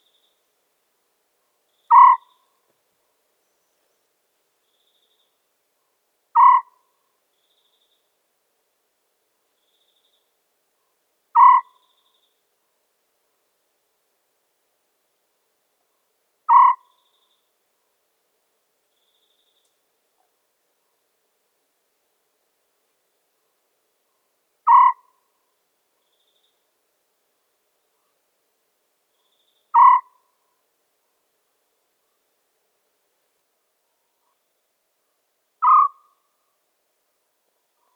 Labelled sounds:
African Scops Owl (Otus senegalensis)
- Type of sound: song